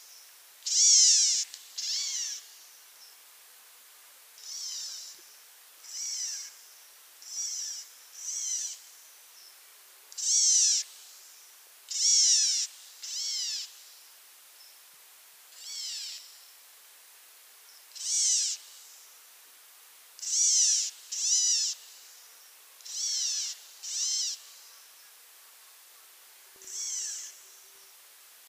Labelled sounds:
California Gnatcatcher (Polioptila californica)
- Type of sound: call